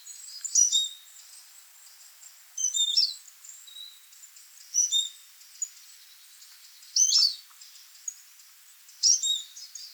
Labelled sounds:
Eurasian Siskin (Spinus spinus)
- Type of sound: call
- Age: adult
- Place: Meissen (near Moritzburg), Saxony, Germany
- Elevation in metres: 200
- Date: 2022-02-26 10:46